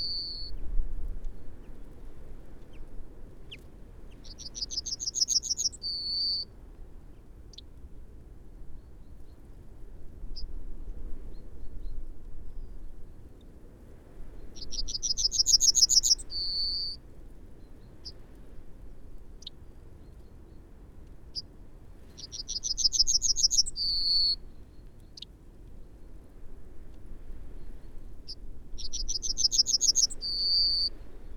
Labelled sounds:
Yellowhammer (Emberiza citrinella)
- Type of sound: song